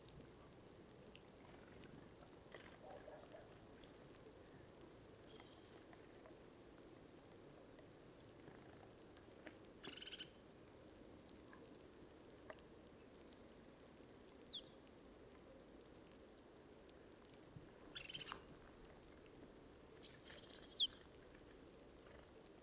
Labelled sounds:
Marsh Tit (Poecile palustris)
- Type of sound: call